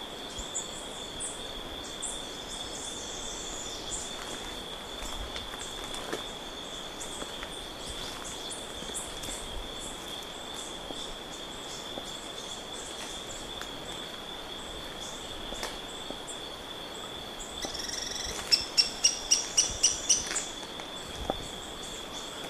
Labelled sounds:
Plumbeous-crowned Tyrannulet (Phyllomyias plumbeiceps)
- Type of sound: call